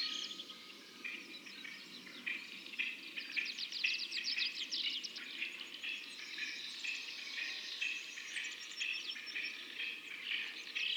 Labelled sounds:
Rock Partridge (Alectoris graeca)
- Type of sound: subsong